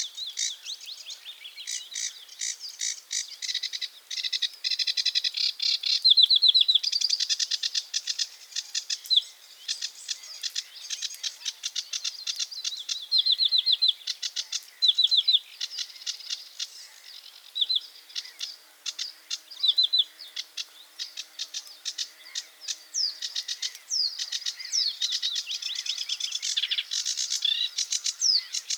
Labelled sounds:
Sedge Warbler (Acrocephalus schoenobaenus)